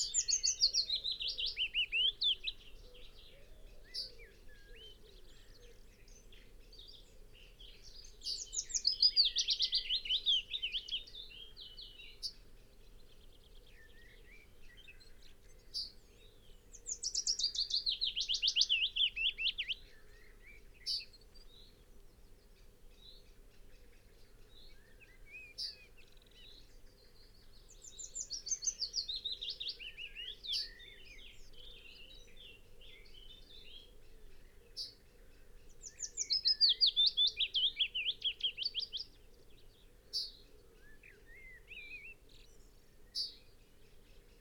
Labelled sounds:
Willow Warbler (Phylloscopus trochilus)
- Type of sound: song